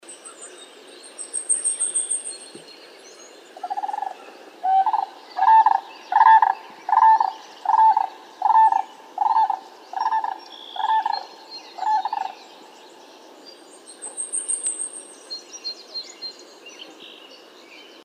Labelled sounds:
Blackpoll Warbler (Setophaga striata)
- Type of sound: song
- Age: adult
- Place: Watts Flats WMA near Harmony, Chautauqua County, New York, United States
- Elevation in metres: 440
- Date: 2022-05-22 07:30
- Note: Noise Reduction Used. High pass Filter used @ 250 hZ. An old RR right-of-way, now nature trail, bordered by thickets of shrubs and trees